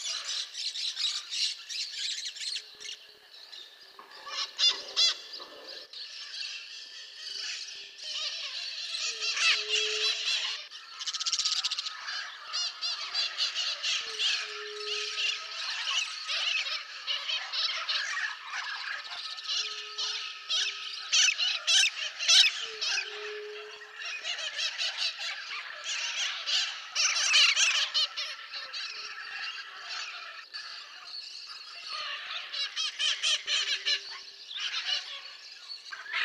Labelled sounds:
Mitred Parakeet (Psittacara mitratus)
- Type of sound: call